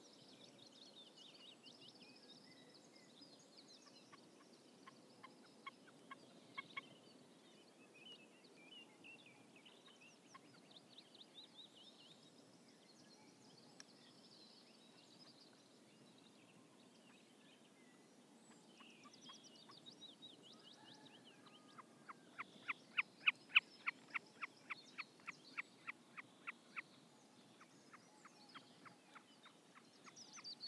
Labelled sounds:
Common Snipe (Gallinago gallinago)
- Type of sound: call